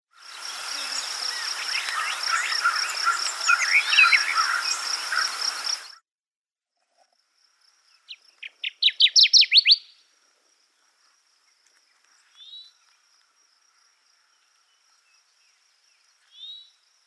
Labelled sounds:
Kirtland's Warbler (Setophaga kirtlandii)
- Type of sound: call, flight call, song
- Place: South Branch Township (near Grayling), Crawford County, Michigan, United States
- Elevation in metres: 400
- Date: 2017-06-03 16:00
- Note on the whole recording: First natural calls and flight call from a male (probably the same as XC466912), then song from the same bird perched about 2-4m up in dead pines amid recently cut jack pine with cherries growing among them. Some wind noise